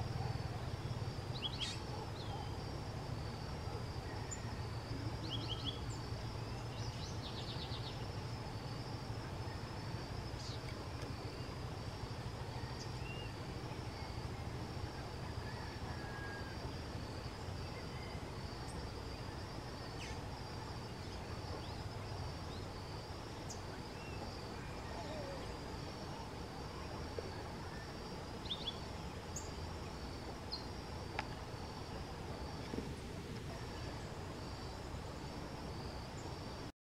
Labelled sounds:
Orange-crowned Euphonia (Euphonia saturata)
- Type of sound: song